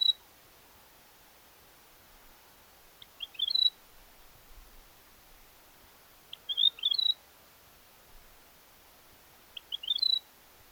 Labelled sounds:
Large-billed Lark (Galerida magnirostris)
- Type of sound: call